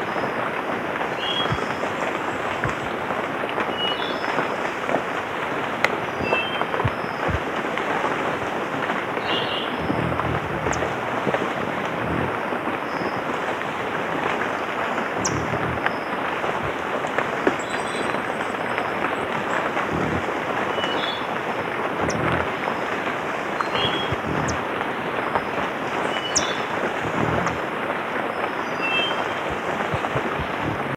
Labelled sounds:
Empress Brilliant (Heliodoxa imperatrix)
- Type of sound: call